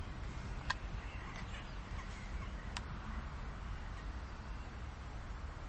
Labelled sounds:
Western Jackdaw (Coloeus monedula)
- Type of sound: call
- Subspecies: spermologus
- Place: Gmina Kęty (near Kęty), Powiat oświęcimski, Małopolskie, Poland
- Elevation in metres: 280
- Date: 2021-05-18 19:10